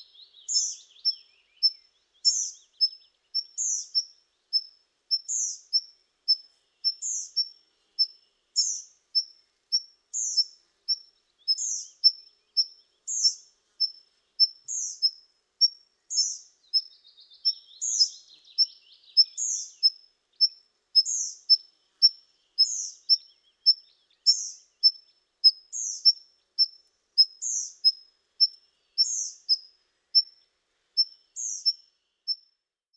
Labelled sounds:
Tree Pipit (Anthus trivialis)